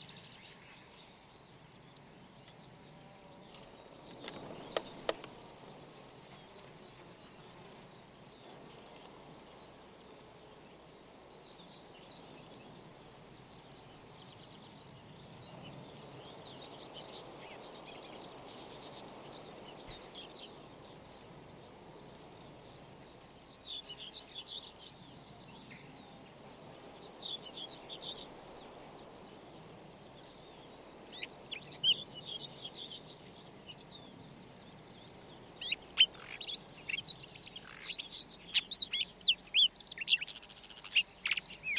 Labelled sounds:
Red-backed Shrike (Lanius collurio)